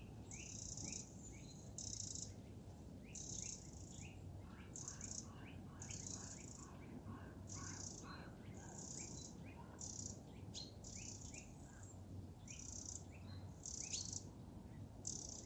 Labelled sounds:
Eurasian Wren (Troglodytes troglodytes)
- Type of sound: alarm call